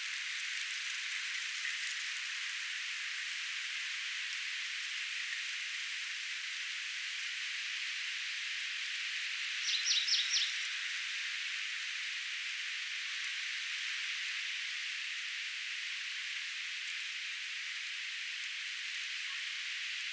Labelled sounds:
Dusky Warbler (Phylloscopus fuscatus)
- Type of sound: song